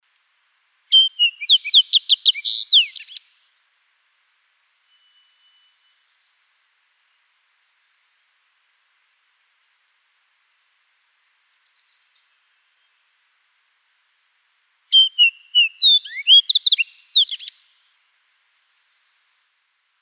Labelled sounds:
Slate-colored Fox Sparrow (Passerella schistacea)
- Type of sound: song
- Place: Morfee Mountain, near Mackenzie, British Columbia, Canada
- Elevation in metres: 1200
- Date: 2014-06-21 10:37
- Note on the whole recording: Individual No 7 recorded here today; regarding the subspecies, the birds here look like the birds farther south in the Rockies (see forum started by Andrew Spencer re Jasper N.P. records), which is like schistacea in comparison to altivagans, particularly in the extensive gray on the head and some on the back, and unlike altivagans as generally characterized by many (Swarth, modern birder lit). Both are (largely) genetically Slate-colored (Zink et al.); singing from the top of a tall spruce